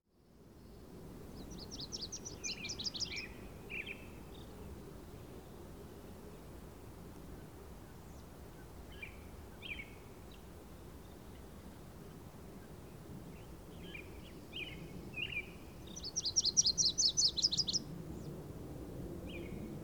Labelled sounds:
Virginia's Warbler (Leiothlypis virginiae)
- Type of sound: song
- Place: Old La Veta Pass, Huerfano County, Colorado, United States
- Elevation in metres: 2800
- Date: 2016-06-11 15:17
- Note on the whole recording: Two birds singing from Oak Scrubs about 10 feet apart